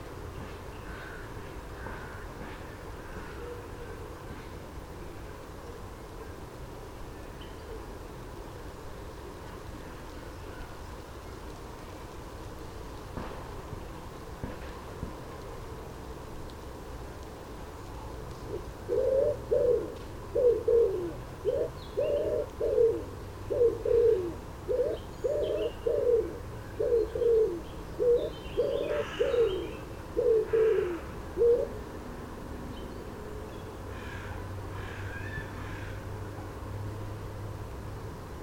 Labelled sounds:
Common Wood Pigeon (Columba palumbus)
- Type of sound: song